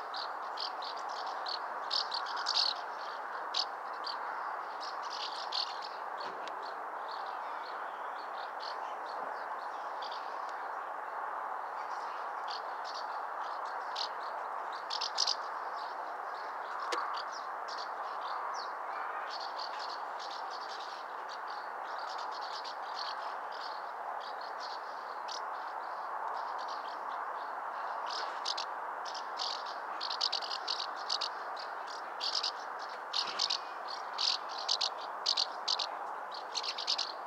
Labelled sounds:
Common House Martin (Delichon urbicum)
- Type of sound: flight call